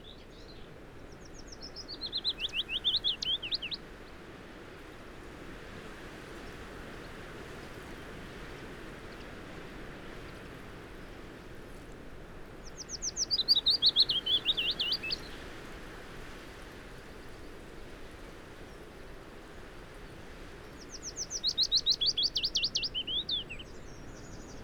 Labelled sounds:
Willow Warbler (Phylloscopus trochilus)
- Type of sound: song
- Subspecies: trochilus
- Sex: male
- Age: adult
- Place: Ryedale District (near Helperthorpe), North Yorkshire, England, United Kingdom
- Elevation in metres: 80
- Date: 2020-05-23 07:53